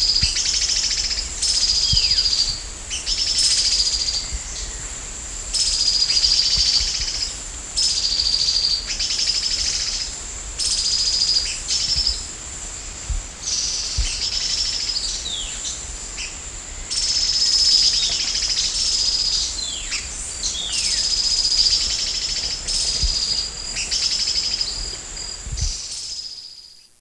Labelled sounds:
Spot-winged Antbird (Myrmelastes leucostigma)
- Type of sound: call